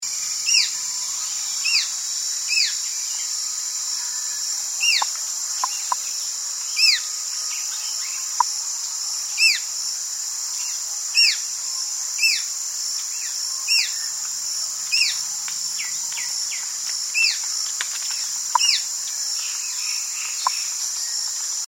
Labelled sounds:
Silvery-flanked Antwren (Myrmotherula luctuosa)
- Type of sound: call
- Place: Reserva Ecológica de Guapiaçu, RJ, Brazil
- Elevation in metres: 35
- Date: 2005-04-10 08:30